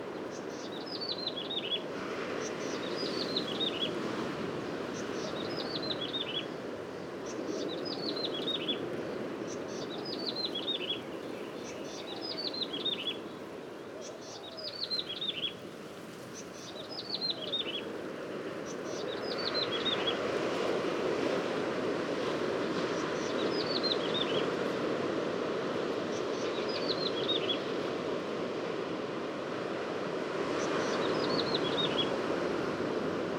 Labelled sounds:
Yellow-bellied Prinia (Prinia flaviventris)
- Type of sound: song
- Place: Dulan, Taiwan
- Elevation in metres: 10
- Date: 2021-04-01 07:30